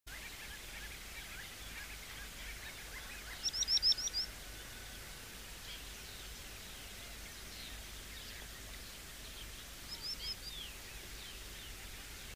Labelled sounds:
Common Sandpiper (Actitis hypoleucos)
- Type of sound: call
- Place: salinas de bonanza, sanlúcar de barrameda, cádiz, andalucía, Spain
- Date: 2016-08-07
- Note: Grabado por audiotrampeo en una tabla de cristalización de salinas